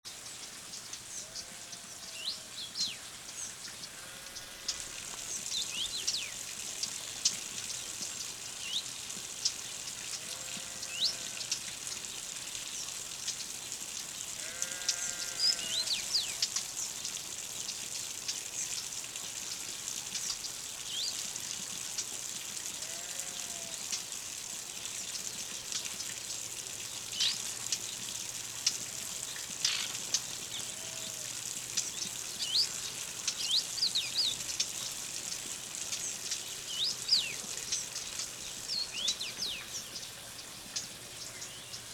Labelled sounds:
Common Rosefinch (Carpodacus erythrinus)
- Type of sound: call, song
- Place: Kolshengel, Kazakhstan
- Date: 2009-05-18 10:00